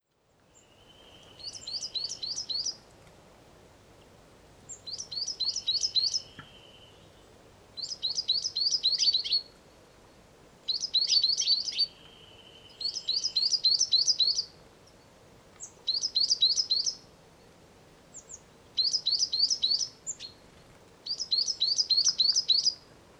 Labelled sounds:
Coal Tit (Periparus ater)
- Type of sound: song
- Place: Baggböle, Umeå, Västerbottens län, Sweden
- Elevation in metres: 10
- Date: 2021-02-07 09:00